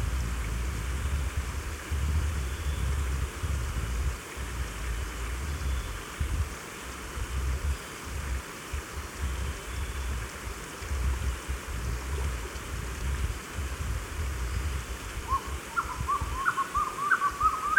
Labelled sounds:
Lyre-tailed Nightjar (Uropsalis lyra)
- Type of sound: song